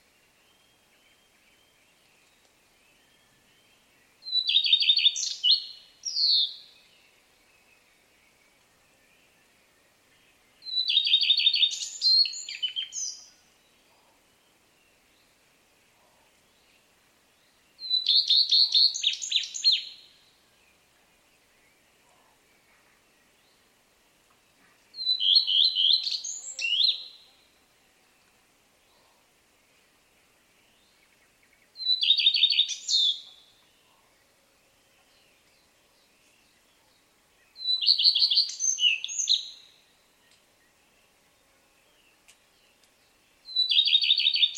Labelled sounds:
Common Redstart (Phoenicurus phoenicurus)
- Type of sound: song